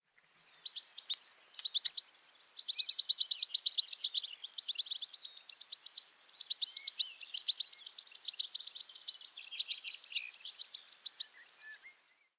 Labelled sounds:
European Goldfinch (Carduelis carduelis)
- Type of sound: call
- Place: Jõgisoo, Järva Parish, Järva maakond, Estonia
- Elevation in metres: 100
- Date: 2021-06-26 07:30